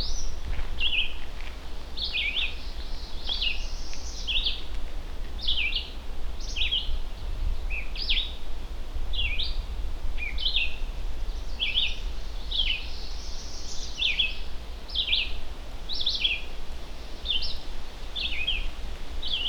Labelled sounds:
Red-eyed Vireo (Vireo olivaceus)
- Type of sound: song